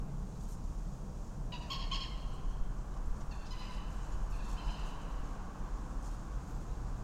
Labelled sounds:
Common Moorhen (Gallinula chloropus)
- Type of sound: call, nocturnal flight call
- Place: Basel, Basel-Stadt, Basel-Stadt, Switzerland
- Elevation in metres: 280
- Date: 2020-02-27 05:00